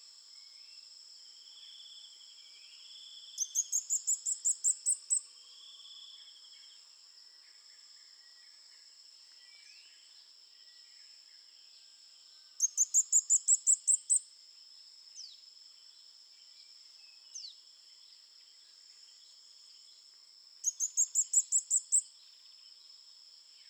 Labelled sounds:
Orange-bellied Flowerpecker (Dicaeum trigonostigma)
- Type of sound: song